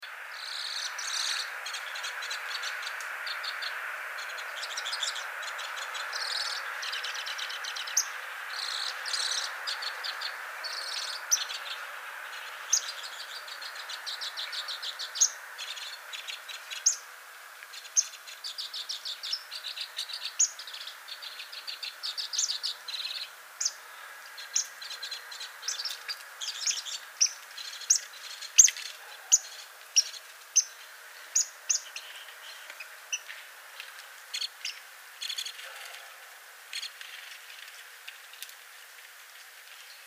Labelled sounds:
Two-barred Crossbill (Loxia leucoptera)
- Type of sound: call, song
- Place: McKinley Village, AK, United States
- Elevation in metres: 607
- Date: 2014-01-25 13:12
- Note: During a spell of unusually warm weather (8 to 9° C in January.) These birds were foraging on white spruce, especially in sunny spots